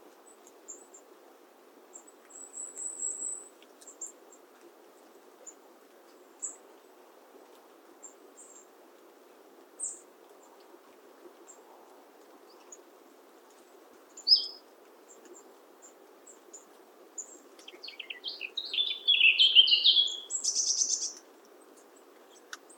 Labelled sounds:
Common Firecrest (Regulus ignicapilla)